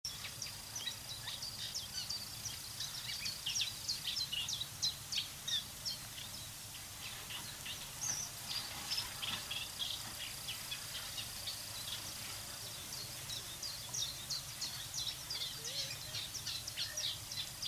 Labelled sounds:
African Reed Warbler (Acrocephalus baeticatus)
- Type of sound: song
- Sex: male
- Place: brazo del este, sevilla, andalucía, Spain
- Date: 2016-01-22
- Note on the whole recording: Parte 2 de 2. Songscape de carricero común. Seguramente el mismo pájaro que el recogido en los audios XC299347 y XC299346 aunque no es seguro. En cualquier caso esta especie es una rareza en invierno y en ambas ocasiones se ha grabado en el mismo lugar. Este ecosistema consiste en una serie de campos de arroz irrigados por canales algunos de los cuales disponen de vegetación riparia y que es donde se desarrolla la mayor diversidad de aves. También hay almajares y zonas valdías